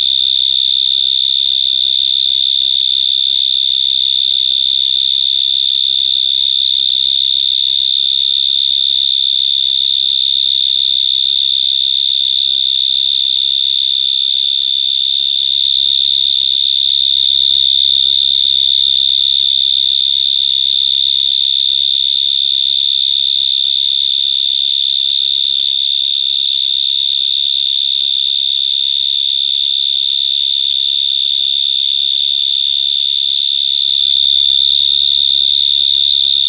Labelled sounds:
Vineyard Mole-cricket (Gryllotalpa vineae)
- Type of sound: calling song